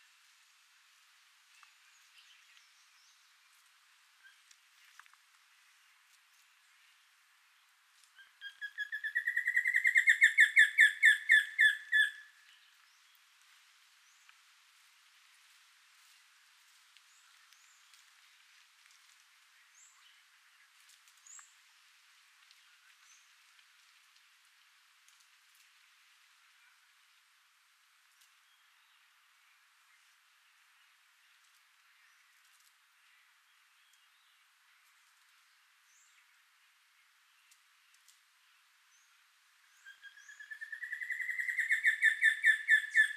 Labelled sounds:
Buff-throated Woodcreeper (Xiphorhynchus guttatus)